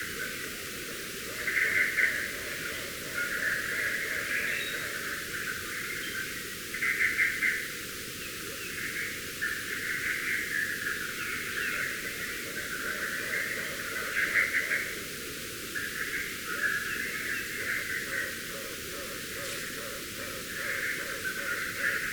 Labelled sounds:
Little Greenbul (Eurillas virens)
- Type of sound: song
- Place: Suni camp, Chita Forest, southern Udzungwa Scarp, Tanzania
- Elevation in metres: 1502
- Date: 2019-07-14 17:31